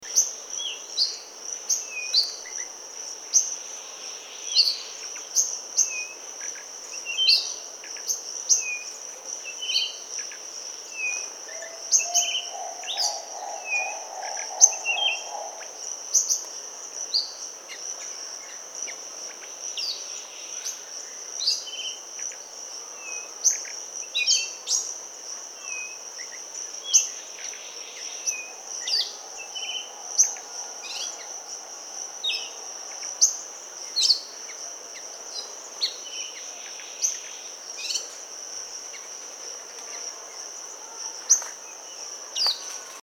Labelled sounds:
White-tailed Crested Flycatcher (Elminia albonotata)
- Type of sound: call
- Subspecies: subcaerulea
- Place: Zomba Plateau, Southern Region, Malawi
- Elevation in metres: 1500
- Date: 2015-12-07 17:48